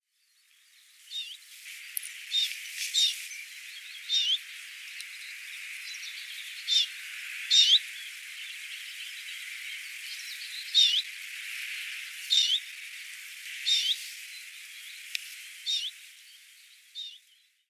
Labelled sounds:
Common Chiffchaff (Phylloscopus collybita)
- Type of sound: call
- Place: Silvolde, Oude IJsselstreek, Gelderland, Netherlands
- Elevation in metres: 10
- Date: 2017-05-11 07:24